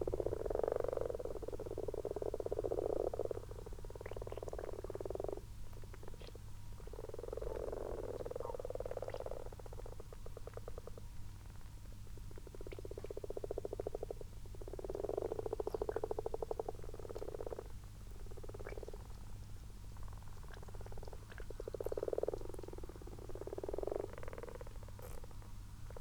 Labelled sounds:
Common Frog (Rana temporaria)
- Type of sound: advertisement call